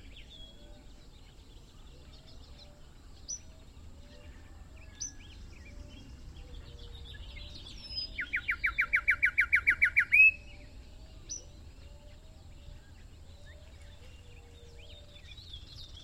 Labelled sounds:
Banded Wren (Thryophilus pleurostictus)
- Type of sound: song